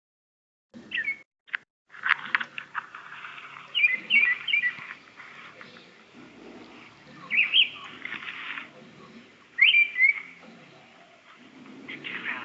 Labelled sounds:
Black Thrush (Turdus infuscatus)
- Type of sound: song
- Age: juvenile
- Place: Parque Regional Municipal (Astillero De San Marcos), San Marcos, Guatemala
- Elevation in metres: 2700
- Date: 2016-03-18 07:00